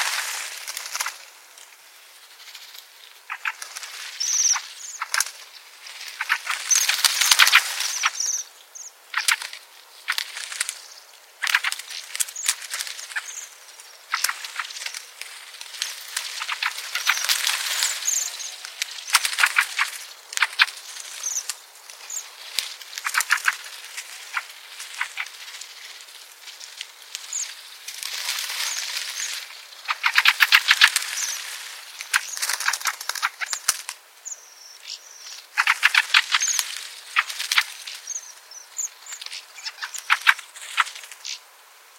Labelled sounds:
Fieldfare (Turdus pilaris)
- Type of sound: call